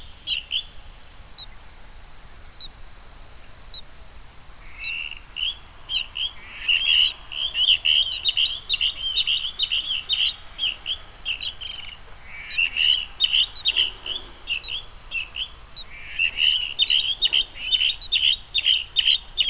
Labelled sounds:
Plumbeous Rail (Pardirallus sanguinolentus)
- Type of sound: song